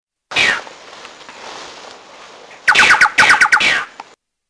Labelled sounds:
Papyrus Gonolek (Laniarius mufumbiri)
- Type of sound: call, song
- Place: Kabaya Valley Papyrus Swamps, SE Rwanda, Rwanda
- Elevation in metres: 1400
- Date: 2010-01-17 11:30